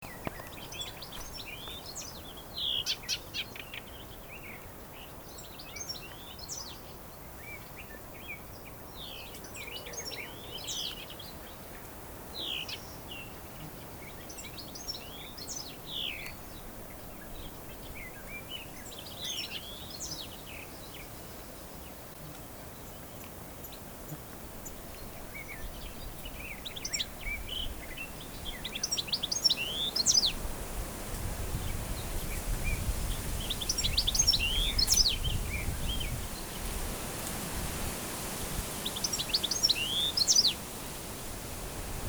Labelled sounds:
European Goldfinch (Carduelis carduelis)
- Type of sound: call
- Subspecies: volgensis
- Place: Staroye Kotyakovo, Batyrevskiy rayon, Chuvash Republic, Russian Federation
- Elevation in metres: 90
- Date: 2014-06-24 13:00